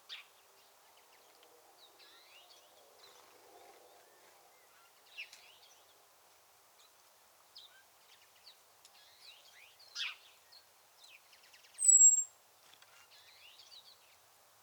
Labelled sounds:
Common Blackbird (Turdus merula)